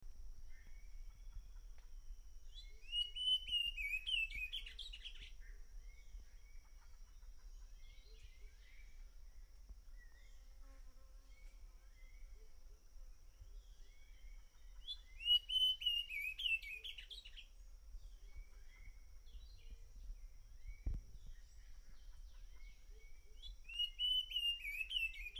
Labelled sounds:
Blue-black Grosbeak (Cyanoloxia cyanoides)
- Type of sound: song
- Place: San Pedro Yólox, Oaxaca, Mexico
- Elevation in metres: 2000
- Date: 2006-03-13 16:00